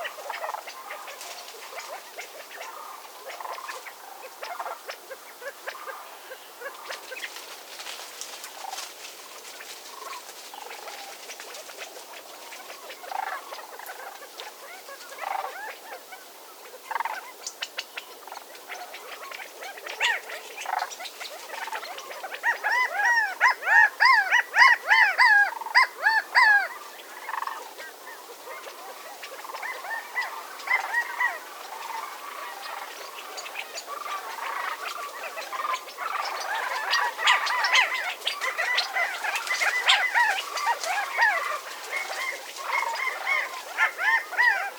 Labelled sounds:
California Quail (Callipepla californica)